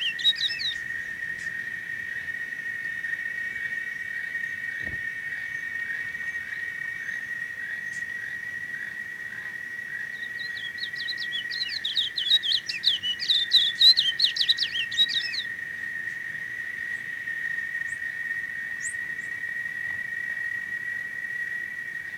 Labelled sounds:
Thick-billed Seed Finch (Sporophila funerea)
- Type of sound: song